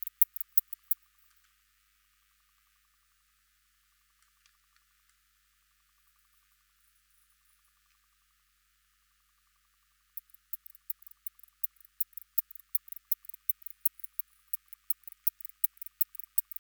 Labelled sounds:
Hvar Saw Bush-cricket (Barbitistes kaltenbachi)
- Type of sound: calling song